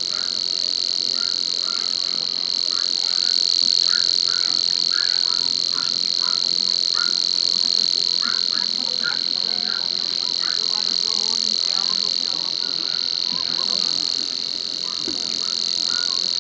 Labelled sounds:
Savi's Warbler (Locustella luscinioides)
- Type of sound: song